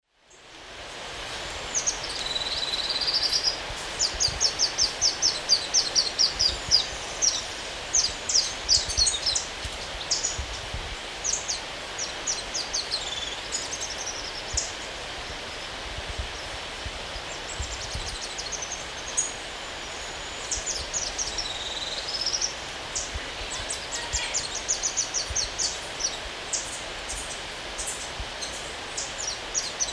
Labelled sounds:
Foothill Elaenia (Myiopagis olallai)
- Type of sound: call, song
- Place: Zamora-Chinchipe: Río Bombuscaro, Ecuador
- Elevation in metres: 1000